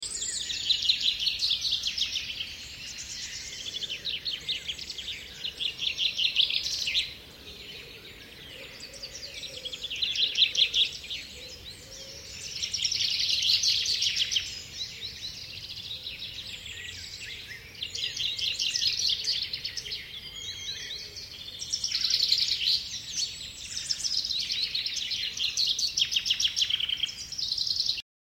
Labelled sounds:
Common Chaffinch (Fringilla coelebs)
- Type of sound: song
- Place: Ternand, Rhône, Auvergne-Rhône-Alpes, France
- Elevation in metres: 600
- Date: 2019-02-26 07:30